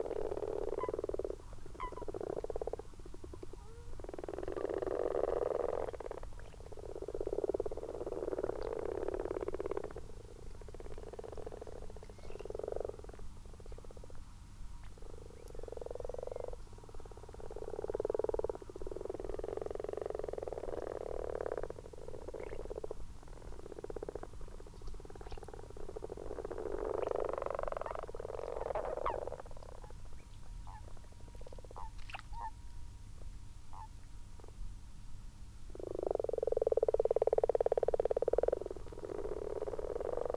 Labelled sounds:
Common Frog (Rana temporaria)
- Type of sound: advertisement call